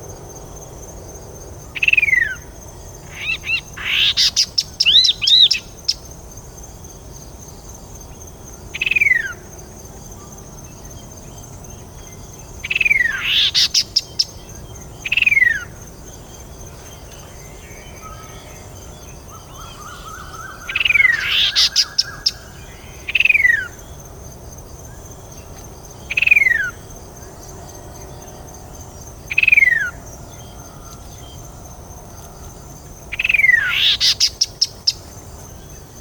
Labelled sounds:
Chestnut-capped Babbler (Timalia pileata)